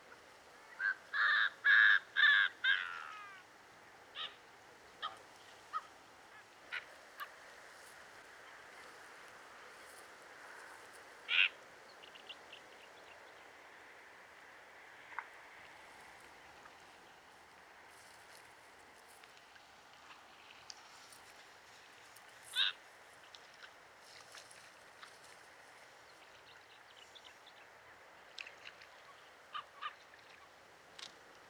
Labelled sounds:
Slender-billed Gull (Chroicocephalus genei)
- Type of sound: call, song
- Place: Arrondissement d'Arles (near Arles), Bouches-du-Rhone, Provence-Alpes-Côte d'Azur, France
- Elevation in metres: 0
- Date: 2023-04-07 08:30